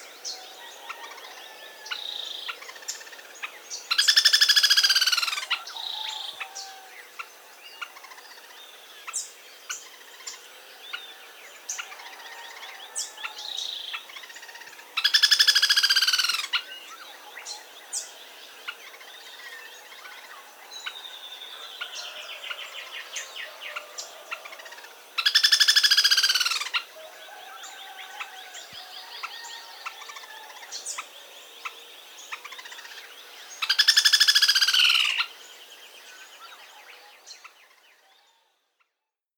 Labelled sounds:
Sepia-capped Flycatcher (Leptopogon amaurocephalus)
- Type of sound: song